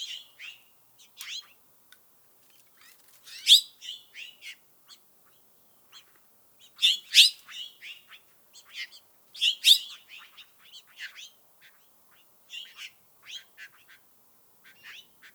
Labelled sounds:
Mexican Jay (Aphelocoma wollweberi)
- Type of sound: call